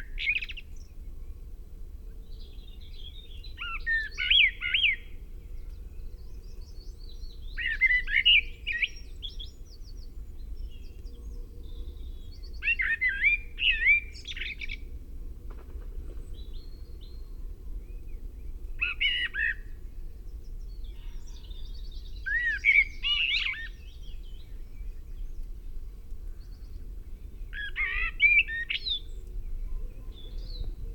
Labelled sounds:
Common Blackbird (Turdus merula)
- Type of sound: song